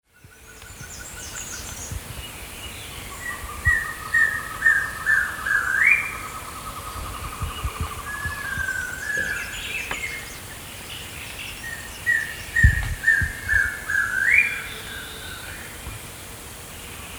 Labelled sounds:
Watkins's Antpitta (Grallaria watkinsi)
- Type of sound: song
- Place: Loja: near Sozoranga, Ecuador
- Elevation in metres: 1500
- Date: 2000-02-05